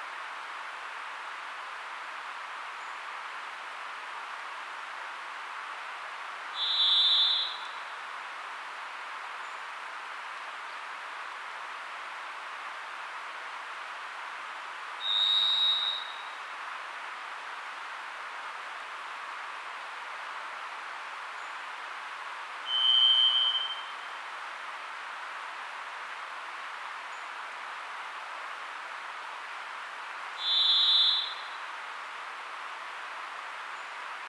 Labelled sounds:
Varied Thrush (Ixoreus naevius)
- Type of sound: song